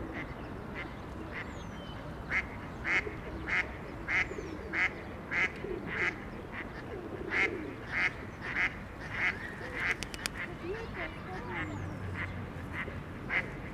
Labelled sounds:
Mallard (Anas platyrhynchos)